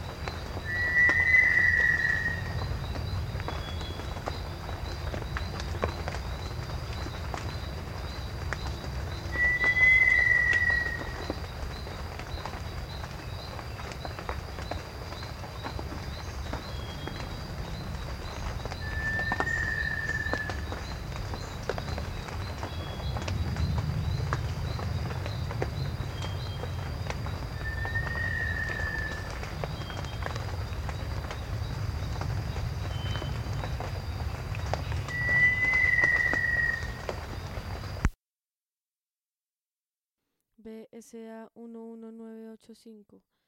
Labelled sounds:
Little Tinamou (Crypturellus soui)
- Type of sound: song